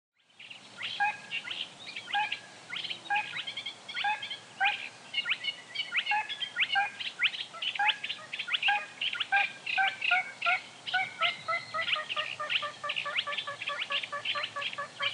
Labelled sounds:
Little Crake (Zapornia parva)
- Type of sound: song
- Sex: male
- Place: Hjälstaviken, Uppland, Sweden
- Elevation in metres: 0
- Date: 2013-05-27 23:20
- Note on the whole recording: Different bird than on XC135338 - XC135340 (though featuring in the background there); same bird on XC135341 - XC135342. This recording immediately follows XC135341. After singing for an hour or so without much if any accelerations, as soon as the background bird begins singing at a spot near this bird, 8 seconds into this recording, the bird starts including accelerations